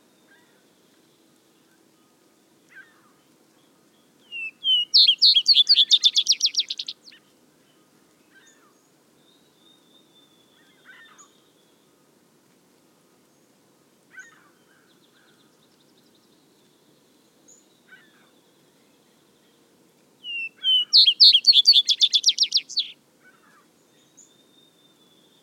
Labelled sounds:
Vesper Sparrow (Pooecetes gramineus)
- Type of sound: song